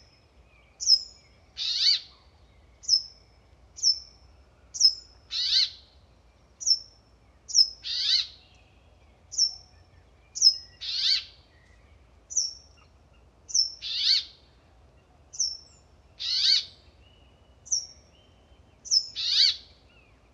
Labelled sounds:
Brambling (Fringilla montifringilla)
- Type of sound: call